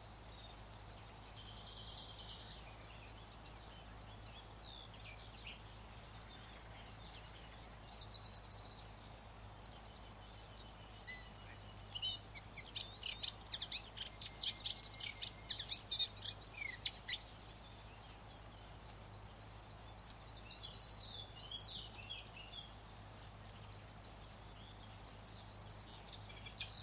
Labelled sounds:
Eurasian Reed Warbler (Acrocephalus scirpaceus)
- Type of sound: song